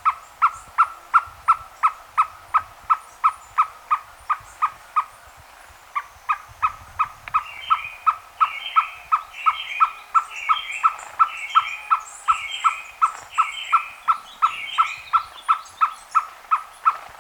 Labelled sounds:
Blackish Tapaculo (Scytalopus latrans)
- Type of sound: song